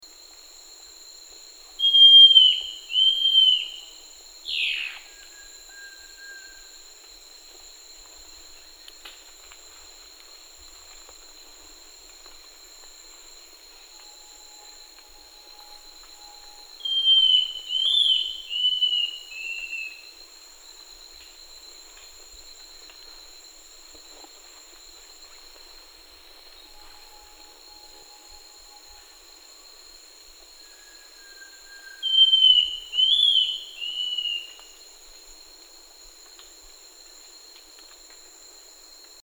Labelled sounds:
Pale-faced Bare-eye (Phlegopsis borbae)
- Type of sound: song
- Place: Colniza, Mato Grosso, Brazil
- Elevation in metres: 100
- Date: 2016-07-01 17:00